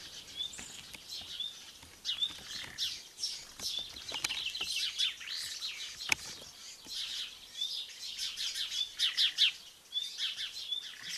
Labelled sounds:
House Sparrow (Passer domesticus)